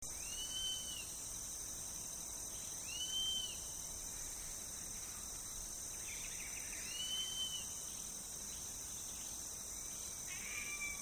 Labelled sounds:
Zone-tailed Hawk (Buteo albonotatus)
- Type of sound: flight call
- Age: adult
- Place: Hacienda Montecristo coffee plantation, Veracruz, Departamento de Copán, Honduras
- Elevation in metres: 1100
- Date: 2017-06-13 10:00
- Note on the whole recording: Deeper whistle is the adult, which called from a perch in a pine tree and then soared low with the young bird. Higher whistle is the juvenile calling while soaring low near the adult